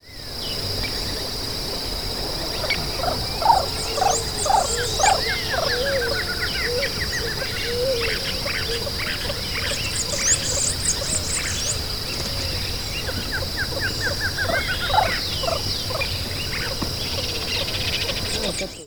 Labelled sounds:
Scaled Dove (Columbina squammata)
- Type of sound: call
- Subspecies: squammata
- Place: Estrada do Sobradão, Rio Claro, São Paulo, Brazil
- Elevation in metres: 550
- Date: 2019-09-29 08:30